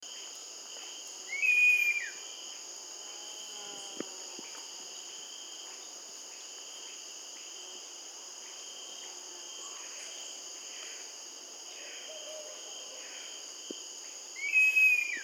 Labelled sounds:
Scaled Fruiteater (Ampelioides tschudii)
- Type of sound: song
- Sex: male
- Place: Plataforma, San Martin, Peru
- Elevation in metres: 1600
- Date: 2013-09-21 12:39
- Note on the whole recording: Magnificent and highly wanted bird, brilliantly seen! High-pass <300 Hz, volume up